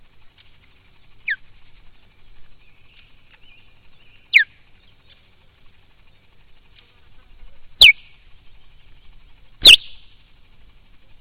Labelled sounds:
Western Osprey (Pandion haliaetus)
- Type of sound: alarm call
- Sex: male
- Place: Kesklinna park (near Voru), Võru linn, Võru County, Estonia
- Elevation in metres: 80
- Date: 2013-06-24 16:30